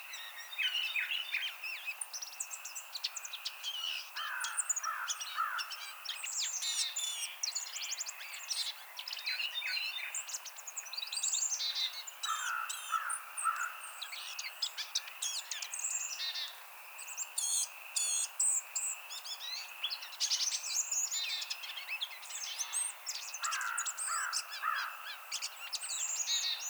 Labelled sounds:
Blue-grey Gnatcatcher (Polioptila caerulea)
- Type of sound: song
- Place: George Washington NF, Indian Grave Ridge, Area, Page County, Virginia, United States
- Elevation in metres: 260
- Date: 2023-04-02 17:13